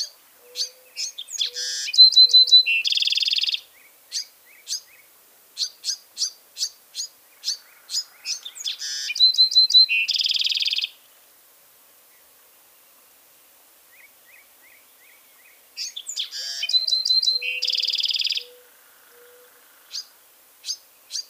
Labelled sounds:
Bewick's Wren (Thryomanes bewickii)